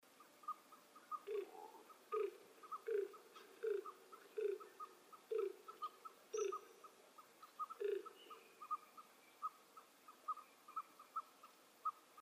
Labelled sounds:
Greater Roadrunner (Geococcyx californianus)
- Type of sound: bill rattle
- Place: Silver Creek, Cave Creek Canyon, Cochise County, Arizona, United States
- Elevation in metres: 1500
- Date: 2016-04-27 07:51
- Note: Individual No 1, counter-thrumming (bill rattling) with Individual No 2; one series of rattles here